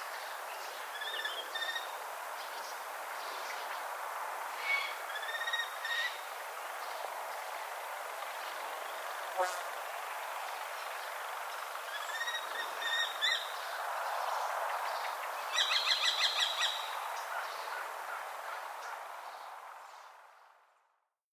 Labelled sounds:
Common Kestrel (Falco tinnunculus)
- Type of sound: call